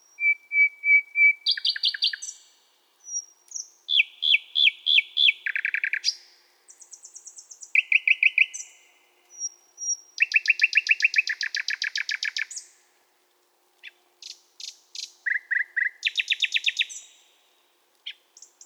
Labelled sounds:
Common Nightingale (Luscinia megarhynchos)
- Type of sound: song